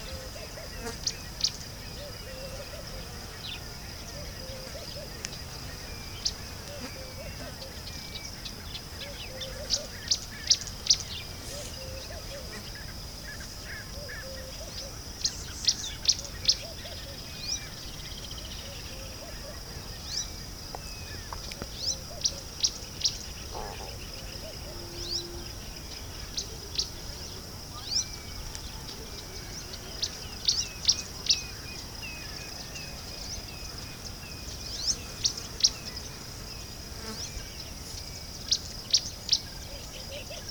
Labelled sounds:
Grey-backed Camaroptera (Camaroptera brevicaudata)
- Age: adult
- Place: University Campus, Maiduguri, Borno, Nigeria
- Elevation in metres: 340
- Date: 2020-10-20 06:30